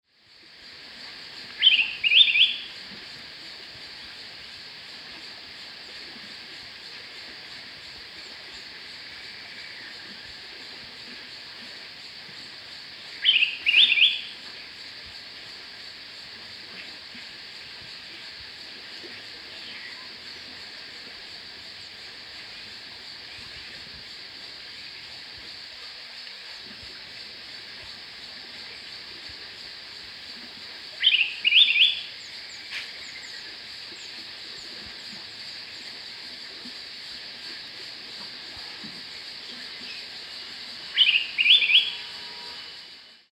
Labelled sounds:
Araripe Manakin (Antilophia bokermanni)
- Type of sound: song
- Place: Barbalha, Ceará, Brazil
- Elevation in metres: 700
- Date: 2019-10-22 11:30